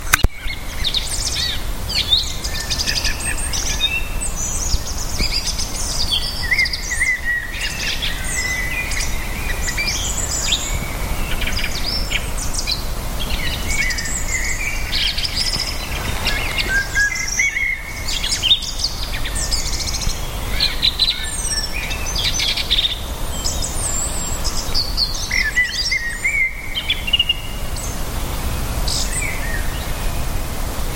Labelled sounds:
Song Thrush (Turdus philomelos)
- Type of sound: song
- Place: Segeberg (near Bark), Schleswig-Holstein, Germany
- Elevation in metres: 60
- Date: 2013-05-12 21:00